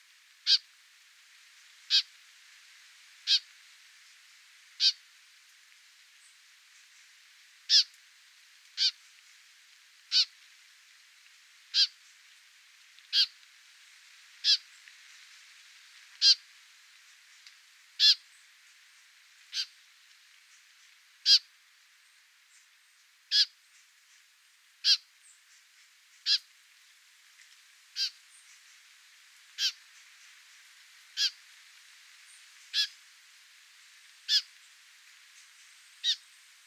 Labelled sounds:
Cozumel Vireo (Vireo bairdi)
- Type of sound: call
- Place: San Miguel, Cozumel, Quintana Roo, Mexico
- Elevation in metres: 10
- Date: 2016-08-11 16:00